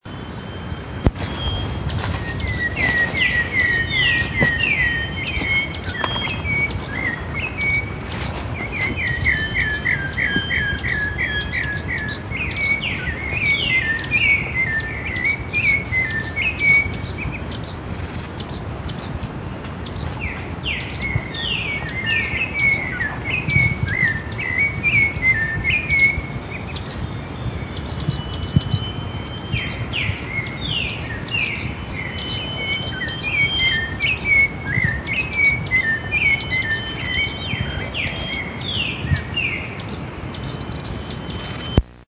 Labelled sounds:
Green-crowned Plovercrest (Stephanoxis lalandi)
- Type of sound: lekking
- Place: Serra dos Órgãos National Park - RJ, Brazil
- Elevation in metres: 1700
- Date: 2005-10-06 13:00